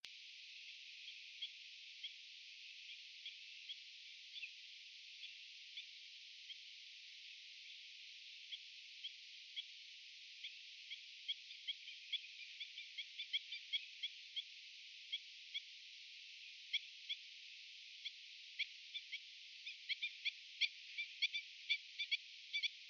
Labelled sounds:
Black-winged Stilt (Himantopus himantopus)
- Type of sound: flight call, nocturnal flight call
- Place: Campo de Gibraltar (near Tarifa), Cádiz, Andalucía, Spain
- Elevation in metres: 20
- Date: 2020-05-03 03:00